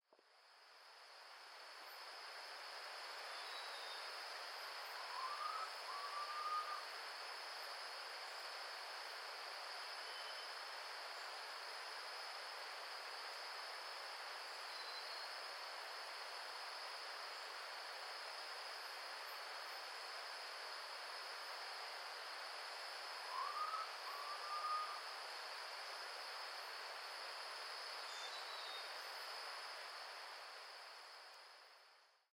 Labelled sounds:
South Moluccan Pitta (Erythropitta rubrinucha)
- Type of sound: song
- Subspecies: rubrinucha
- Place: Wamlana Logging Road, Buru, Indonesia
- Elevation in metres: 950
- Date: 2017-05-27 17:30